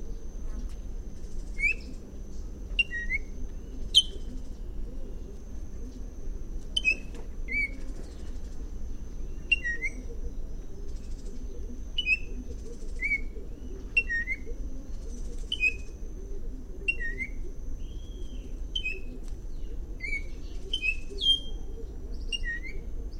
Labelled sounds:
Altamira Oriole (Icterus gularis)
- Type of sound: call